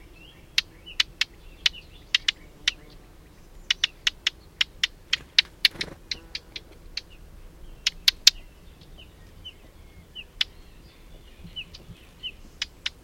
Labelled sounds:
Whinchat (Saxicola rubetra)
- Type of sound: alarm call